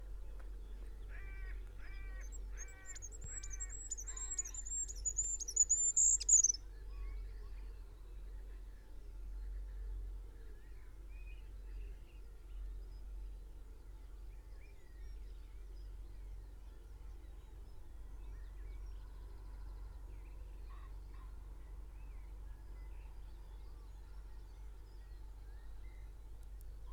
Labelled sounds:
Goldcrest (Regulus regulus)
- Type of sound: song
- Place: Ryedale District (near Helperthorpe), North Yorkshire, England, United Kingdom
- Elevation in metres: 80
- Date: 2015-04-06 05:52